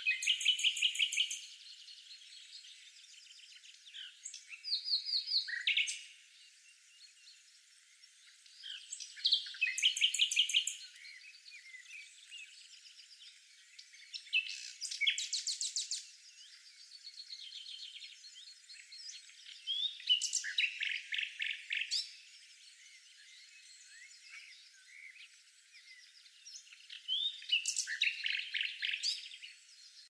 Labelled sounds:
Common Nightingale (Luscinia megarhynchos)
- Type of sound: song